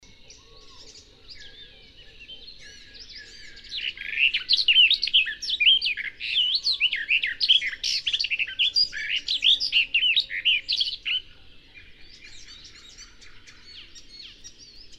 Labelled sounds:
Barred Warbler (Curruca nisoria)
- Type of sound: song
- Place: Riguldi / Rickul, Lääne-Nigula Parish, Lääne maakond, Estonia
- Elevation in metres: 0
- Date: 2022-06-08 06:00
- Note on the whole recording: Very slight filtering below 200 Hz. A breeding place but I am not sure if this particular individual was already paired. Another, paired male nearby is already quite silent